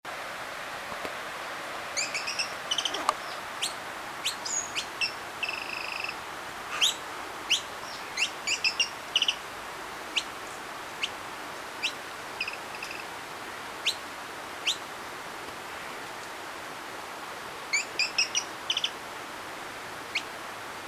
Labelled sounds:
Drab-breasted Bamboo Tyrant (Hemitriccus diops)
- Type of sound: song
- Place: Cruzília, Minas Gerais, Brazil
- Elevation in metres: 1200
- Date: 2011-07-11 07:10